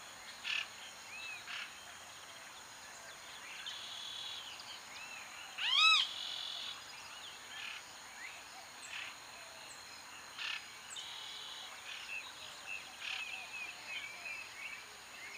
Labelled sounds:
Great Kiskadee (Pitangus sulphuratus)
- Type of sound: call